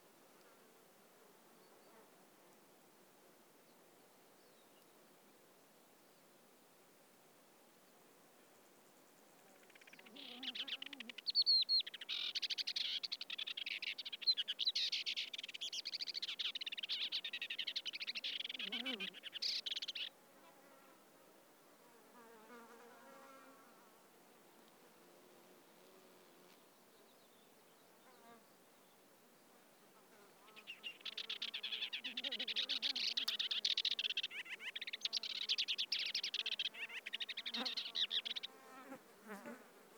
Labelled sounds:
Sykes's Warbler (Iduna rama)
- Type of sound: song